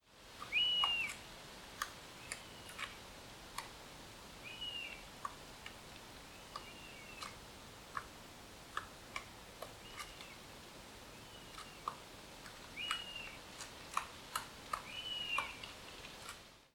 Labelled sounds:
European Honey Buzzard (Pernis apivorus)
- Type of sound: flight call
- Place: Överrödå, Umeå, Västerbottens län, Sweden
- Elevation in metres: 280
- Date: 2020-08-07 16:00